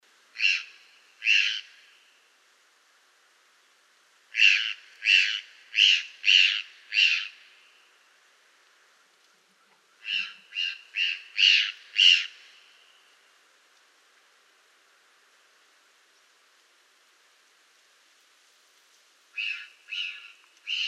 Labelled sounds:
White-throated Magpie-Jay (Calocitta formosa)
- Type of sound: call
- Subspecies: azurea
- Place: near Arriaga, Chiapas, Mexico
- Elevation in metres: 200
- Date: 2015-03-29 17:53